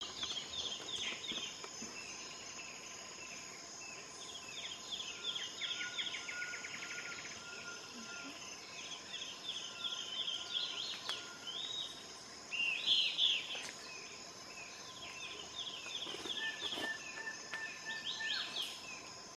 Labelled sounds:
Lemon-chested Greenlet (Hylophilus thoracicus)
- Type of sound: song
- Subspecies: aemulus
- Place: Caño el guamo, Cartagena del Chairá, Caquetá, Colombia
- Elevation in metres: 190
- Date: 2018-04-07 13:00